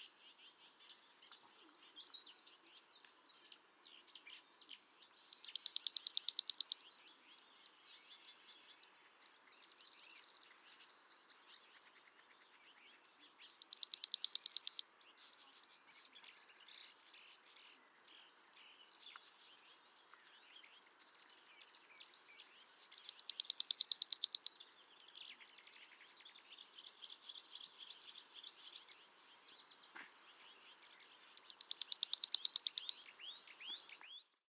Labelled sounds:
Yellowhammer (Emberiza citrinella)
- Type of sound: song